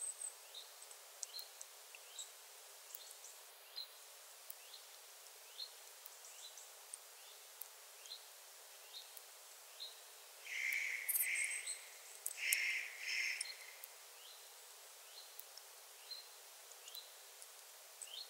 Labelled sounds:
Spotted Nutcracker (Nucifraga caryocatactes)
- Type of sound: call